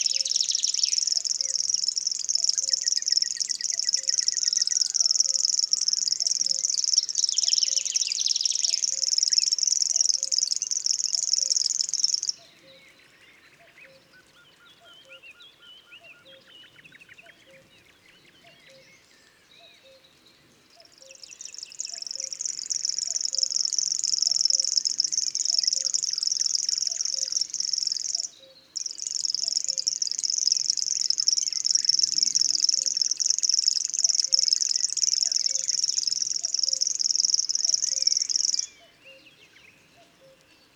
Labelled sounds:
Common Grasshopper Warbler (Locustella naevia)
- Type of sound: song